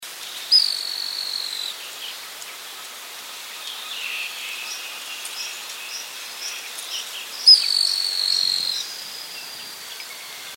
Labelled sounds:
Slender-billed Inezia (Inezia tenuirostris)
- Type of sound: song
- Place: 20km south of Coro, Falcón, Venezuela
- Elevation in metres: 60
- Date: 2006-08-07 17:45